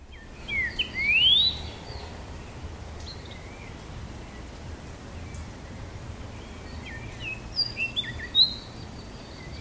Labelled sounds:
Cinnamon-bellied Saltator (Saltator grandis)
- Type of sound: song
- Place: Villa Serena, Ticuantepe, Managua, Nicaragua
- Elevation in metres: 260
- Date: 2015-06-14 14:00